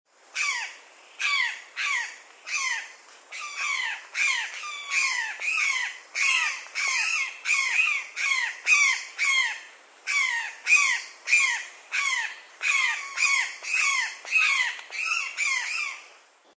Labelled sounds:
Brown Jay (Psilorhinus morio)
- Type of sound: call
- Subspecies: fuliginosus
- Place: Selva Negra, Nicaragua
- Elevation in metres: 1200
- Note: Several individuals calling